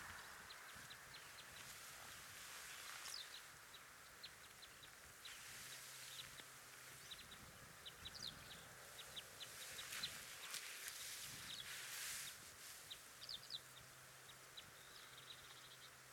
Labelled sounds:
Red Crossbill (Loxia curvirostra)
- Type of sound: flight call
- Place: Flamborough Head, East Yorkshire, UK, United Kingdom
- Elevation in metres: 40
- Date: 2020-10-16 10:42